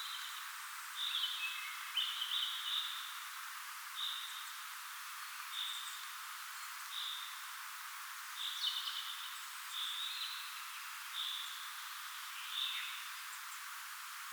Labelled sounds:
Common Chaffinch (Fringilla coelebs)